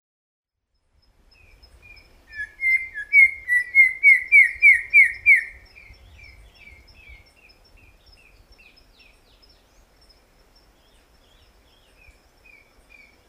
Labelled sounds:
White-browed Antpitta (Hylopezus ochroleucus)
- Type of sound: Song
- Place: Brazil Caetité, Bahia., Brazil
- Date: 2010-11-27 8:21